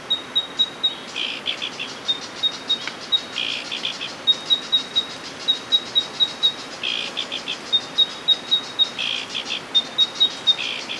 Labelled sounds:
Sharpe's Akalat (Sheppardia sharpei)
- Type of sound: alarm call
- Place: Vikongwa camp and general area, Ndundulu, Udzungwa Mts, Tanzania
- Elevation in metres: 1385
- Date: 2018-11-03 16:08